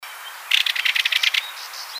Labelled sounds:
Belted Kingfisher (Megaceryle alcyon)
- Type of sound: call
- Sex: male
- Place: Elsen's Hill, DuPage County, Illinois, United States
- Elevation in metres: 240
- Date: 2016-05-05 06:54
- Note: Single call while perched